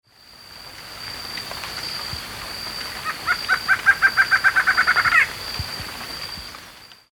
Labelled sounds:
Lined Antshrike (Thamnophilus tenuepunctatus)
- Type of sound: song
- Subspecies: tenuifasciatus
- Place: Napo: 3 km NW Guagua Sumaco, Ecuador
- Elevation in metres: 1260